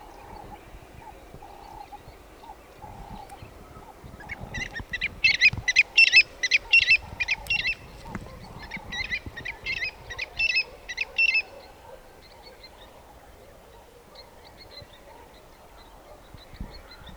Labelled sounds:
Orange River Francolin (Scleroptila gutturalis)
- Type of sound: call